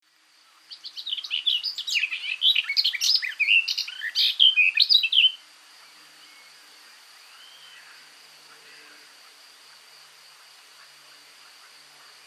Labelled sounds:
Garden Warbler (Sylvia borin)
- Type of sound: song
- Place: Bodenseekreis (near Markdorf), Tübingen, Baden-Wurttemberg, Germany
- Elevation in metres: 440
- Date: 2013-06-16 19:00